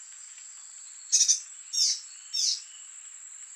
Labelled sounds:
Tawny-faced Gnatwren (Microbates cinereiventris)
- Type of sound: call
- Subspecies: cinereiventris
- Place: Luis Vargas Torres (Cab. en Playa de Oro) (near Playa de Oro), Eloy Alfaro, Esmeraldas, Ecuador
- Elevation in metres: 90
- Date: 2019-11-07 09:00